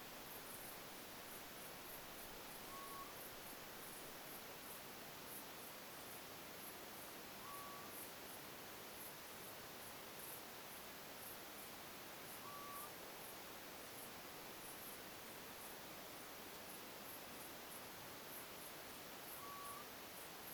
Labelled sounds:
Little Owl (Athene noctua)
- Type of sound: call